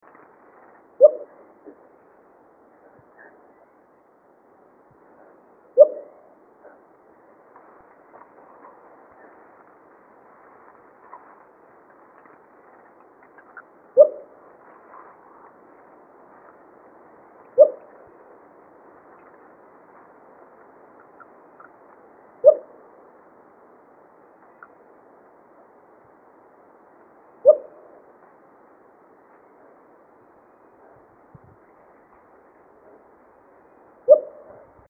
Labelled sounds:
Pitta-like Ground Roller (Atelornis pittoides)
- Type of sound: song
- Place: Montagne d'Ambre National Park, Madagascar
- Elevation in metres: 1100
- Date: 2012-10-14